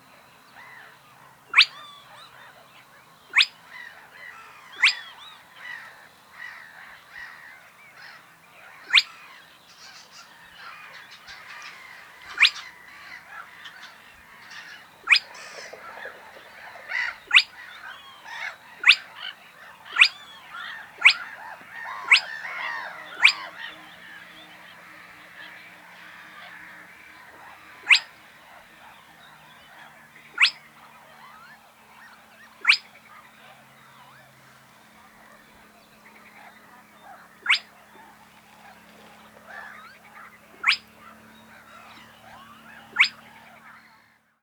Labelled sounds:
Spotted Crake (Porzana porzana)
- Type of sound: song